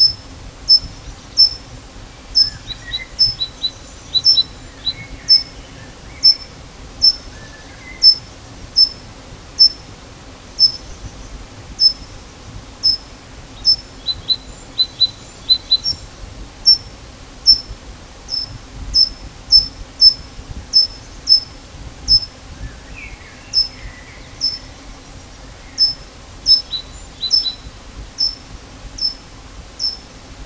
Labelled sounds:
Short-toed Treecreeper (Certhia brachydactyla)
- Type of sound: call